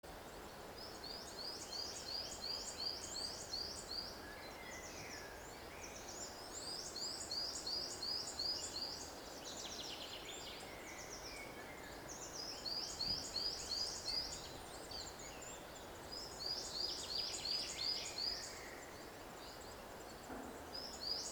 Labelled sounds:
Coal Tit (Periparus ater)
- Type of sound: song
- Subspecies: gaddi
- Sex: male
- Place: Lerik, Ardabil Province, Azerbaijan
- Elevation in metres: 1100
- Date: 2019-04-05 13:00